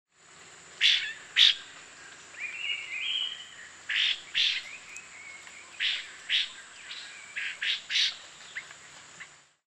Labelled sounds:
White-chested Babbler (Pellorneum rostratum)
- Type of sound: call
- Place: Lower Kinabatangan River, Sabah, Borneo, Malaysia
- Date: 2017-02-13 09:30